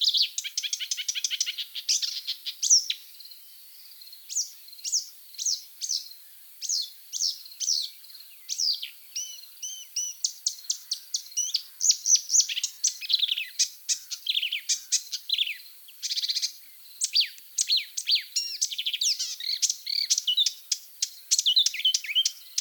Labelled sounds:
Marsh Warbler (Acrocephalus palustris)
- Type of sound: song